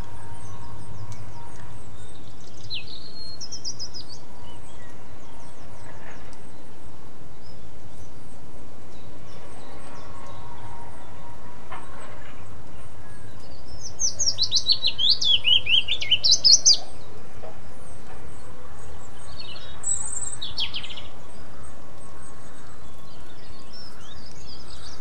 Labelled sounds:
Willow Warbler (Phylloscopus trochilus)
- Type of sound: song